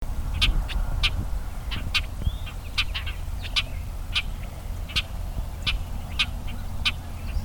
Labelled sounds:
Bobolink (Dolichonyx oryzivorus)
- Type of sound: call
- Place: Michigan, Port Huron SGA, United States
- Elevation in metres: 250
- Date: 2008-06-19